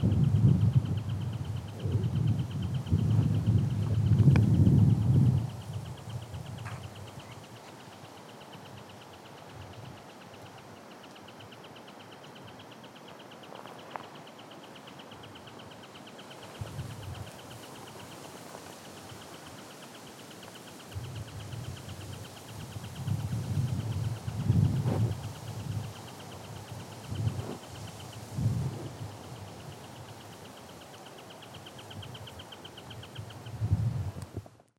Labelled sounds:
Diademed Tapaculo (Scytalopus schulenbergi)
- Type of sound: song